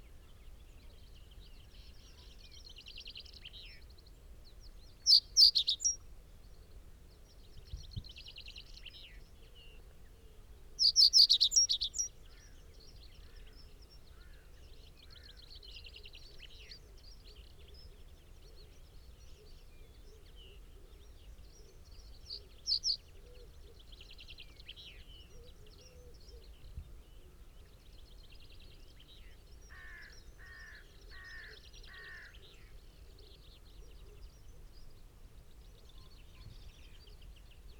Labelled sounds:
Common Reed Bunting (Emberiza schoeniclus)
- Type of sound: song